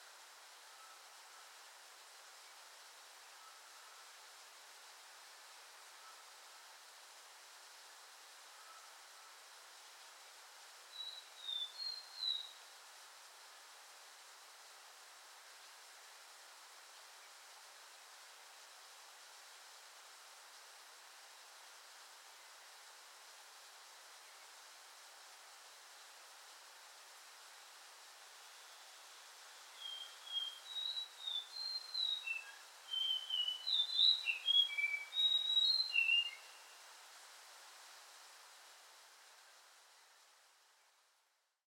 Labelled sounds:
Blue Whistling Thrush (Myophonus caeruleus)
- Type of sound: song